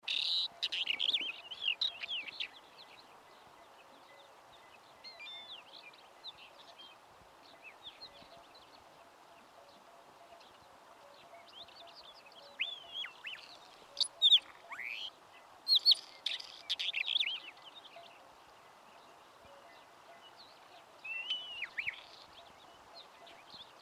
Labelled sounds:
Isabelline Wheatear (Oenanthe isabellina)
- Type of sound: song
- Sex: male
- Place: Verkhniy Torey, Dzhidinsky District, Buryatiya Republits, Russian Federation
- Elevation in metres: 900
- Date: 2019-05-30 06:30